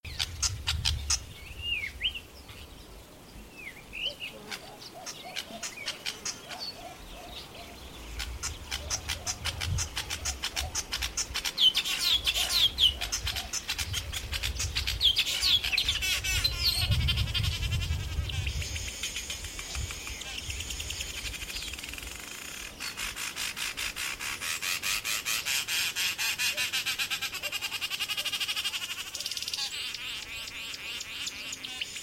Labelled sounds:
Cape Weaver (Ploceus capensis)
- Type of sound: call
- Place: Grahamstown, Western District, Eastern Cape, South Africa
- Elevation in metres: 650
- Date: 2015-11-20 10:00
- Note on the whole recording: Bird seen calling from a bush near a large tree with mixed weaver nests